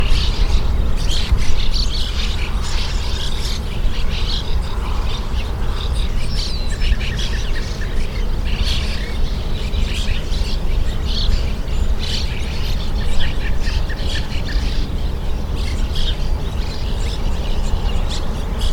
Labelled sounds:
American Cliff Swallow (Petrochelidon pyrrhonota)
- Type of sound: call
- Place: Michigan, Macomb County, United States
- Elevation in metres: 250
- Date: 2008-07-04
- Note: At suburban nesting colony